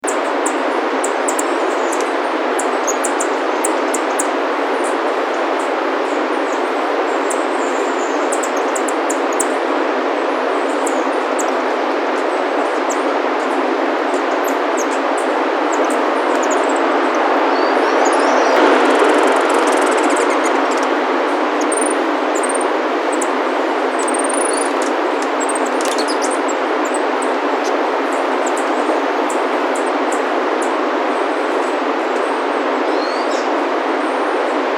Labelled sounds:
Chestnut-breasted Coronet (Boissonneaua matthewsii)
- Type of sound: call
- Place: Guango Lodge, Napo province, Ecuador
- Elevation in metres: 2700
- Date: 2014-07-10 09:30